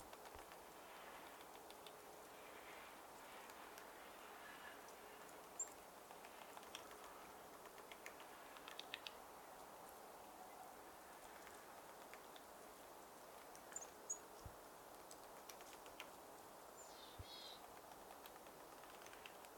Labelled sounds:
Willow Tit (Poecile montanus)